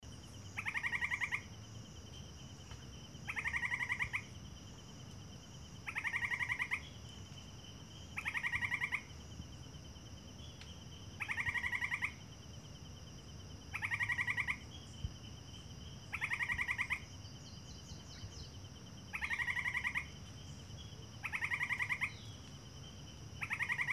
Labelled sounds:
White-crowned Tapaculo (Scytalopus atratus)
- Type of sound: song
- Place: Clarita Botero, Ibagué, Tolima, Colombia
- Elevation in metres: 1600
- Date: 2013-06-09 12:02